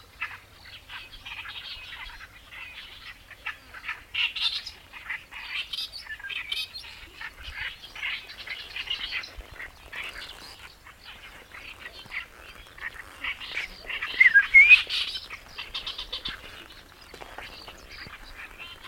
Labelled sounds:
Clamorous Reed Warbler (Acrocephalus stentoreus)
- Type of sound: song
- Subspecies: brunnescens
- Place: Al Ahsa, Eastern Province, Saudi Arabia
- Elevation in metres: 110
- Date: 2020-03-21 03:30
- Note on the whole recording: One bird giving a clear, whistled phrase that I never heard before